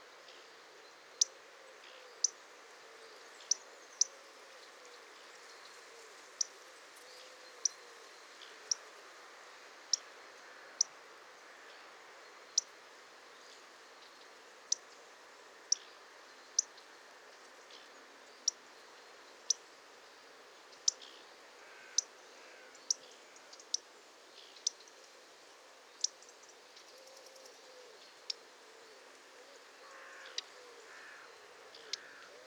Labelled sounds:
Common Grasshopper Warbler (Locustella naevia)